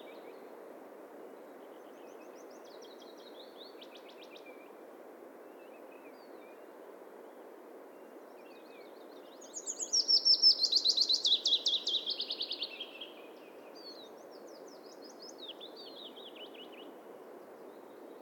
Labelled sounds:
Willow Warbler (Phylloscopus trochilus)
- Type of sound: song